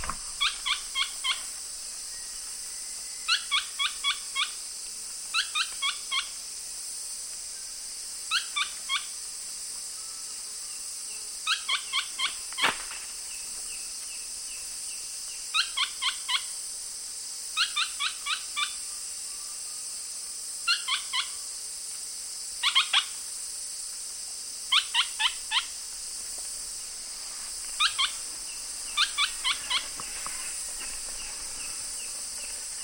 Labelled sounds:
Rufous Twistwing (Cnipodectes superrufus)
- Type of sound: call
- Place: Tahuamanu, Madre de Dios, Peru
- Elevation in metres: 280
- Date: 2018-08-04 07:30